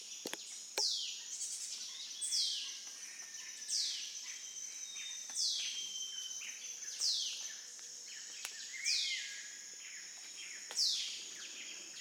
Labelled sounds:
Fulvous Shrike-Tanager (Lanio fulvus)
- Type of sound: call
- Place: Cabo Frio, Amazonas, Brazil
- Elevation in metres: 140
- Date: 2018-06-29 07:02